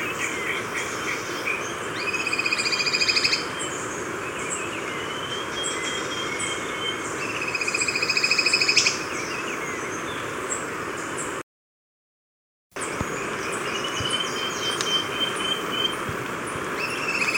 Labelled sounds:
White-throated Spadebill (Platyrinchus mystaceus)
- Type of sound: song